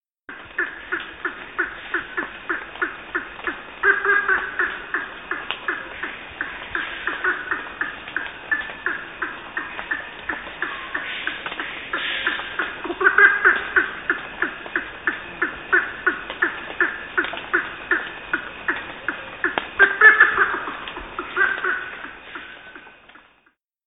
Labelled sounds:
Amazonian Motmot (Momotus momota)
- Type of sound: song
- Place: BDFFP, Amazonas state, Brazil
- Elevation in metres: 110